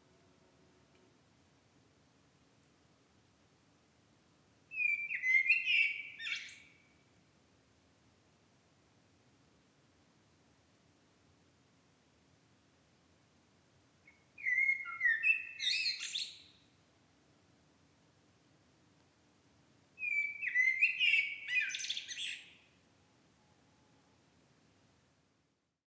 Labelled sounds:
Common Blackbird (Turdus merula)
- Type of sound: song